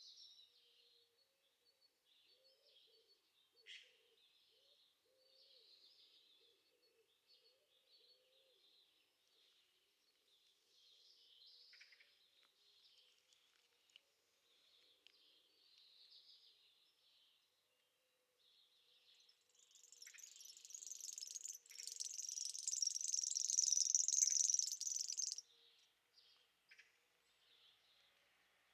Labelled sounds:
Common Grasshopper Warbler (Locustella naevia)